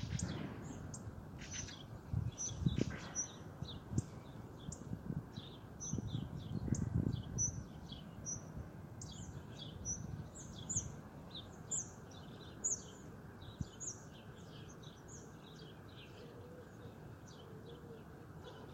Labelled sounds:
Hawfinch (Coccothraustes coccothraustes)
- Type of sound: song